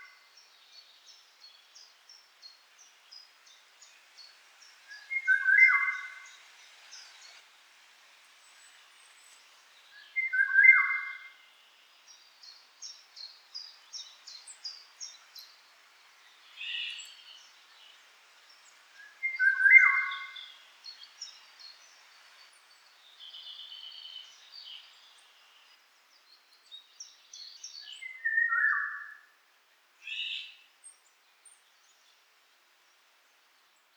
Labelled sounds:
Eurasian Golden Oriole (Oriolus oriolus)